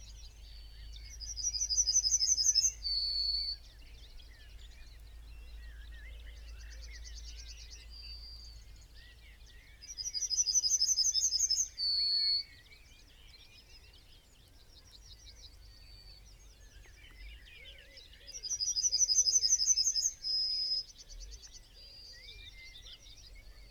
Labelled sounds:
Yellowhammer (Emberiza citrinella)
- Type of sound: song